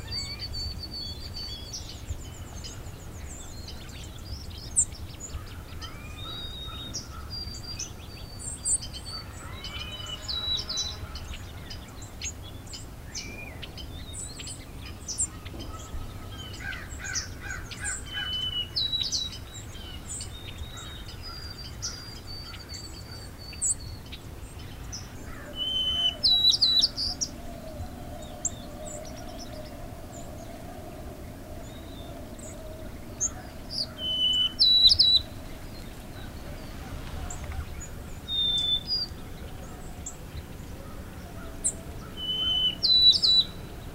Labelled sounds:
White-crowned Sparrow (Zonotrichia leucophrys)
- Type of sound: song